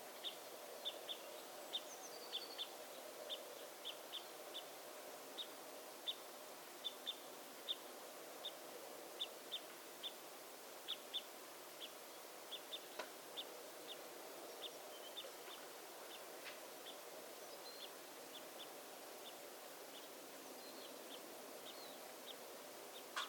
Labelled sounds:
Parrot Crossbill (Loxia pytyopsittacus)